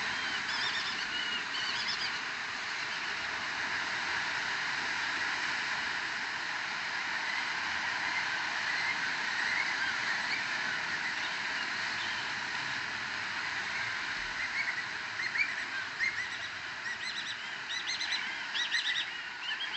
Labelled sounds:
Barolo Shearwater (Puffinus baroli)